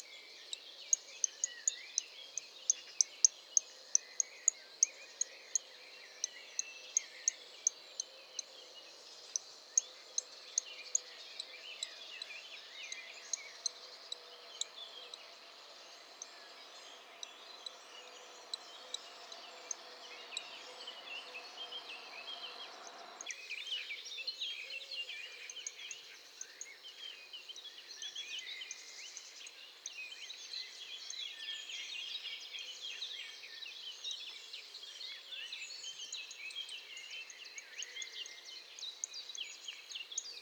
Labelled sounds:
Common Grasshopper Warbler (Locustella naevia)